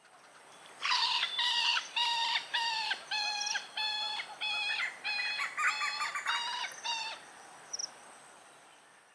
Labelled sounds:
African Jacana (Actophilornis africanus)
- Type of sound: call
- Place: Le Firdou, Kolda, Casamance, Senegal
- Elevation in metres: 10
- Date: 2019-05-15 08:30